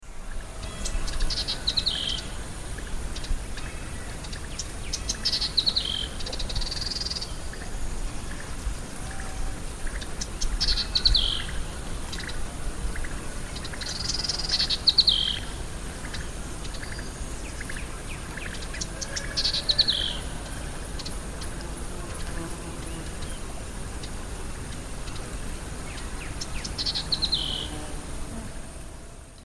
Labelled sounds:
Chattering Cisticola (Cisticola anonymus)
- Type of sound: song
- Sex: female, male
- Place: Forêt d'Ebogo, Nyong-et-So, Cameroon
- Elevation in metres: 650
- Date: 2012-12-16 13:30
- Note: Pair holding territory in reedbed along Nyong river